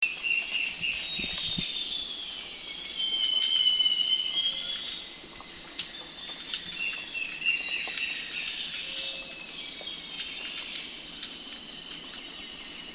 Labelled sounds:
Amazonian Grosbeak (Cyanoloxia rothschildii)
- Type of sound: song
- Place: Purus River, Boca do Acre, State of Amazonas, Brazil
- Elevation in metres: 150
- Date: 2017-06-23 08:30
- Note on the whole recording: FCF02145 - Fonoteca Casa da Floresta